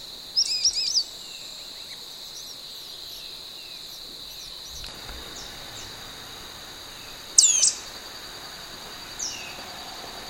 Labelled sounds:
Sumba Myzomela (Myzomela dammermani)